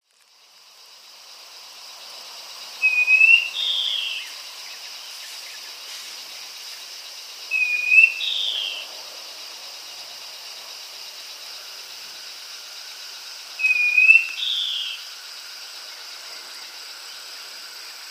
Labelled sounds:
Marbled Wren-Babbler (Turdinus marmoratus)
- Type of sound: song
- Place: Bentong (near Batang Kali), Pahang, Malaysia
- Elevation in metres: 950
- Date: 2019-03-02 14:00